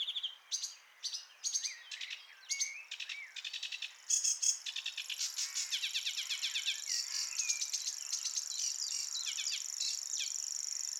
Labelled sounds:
Common Grasshopper Warbler (Locustella naevia)
- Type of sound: song